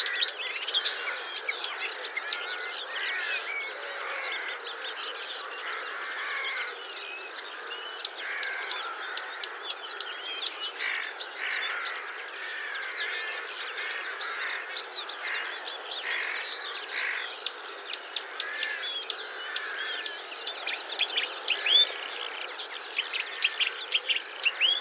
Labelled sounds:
Marsh Warbler (Acrocephalus palustris)
- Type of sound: song